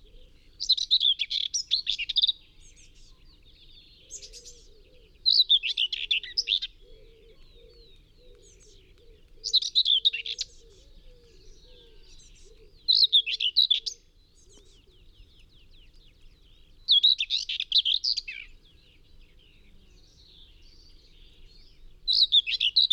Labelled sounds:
Common Whitethroat (Curruca communis)
- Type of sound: song